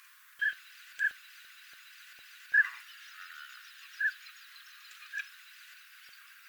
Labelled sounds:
Northern Pintail (Anas acuta)
- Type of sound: call
- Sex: male
- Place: Castiglione della Pescaia, Provincia di Grosseto, Toscana, Italy
- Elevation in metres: 0
- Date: 2018-12-18 17:30